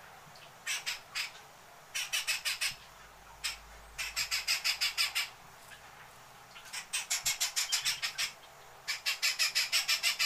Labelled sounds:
Rufous-backed Wren (Campylorhynchus capistratus)
- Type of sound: song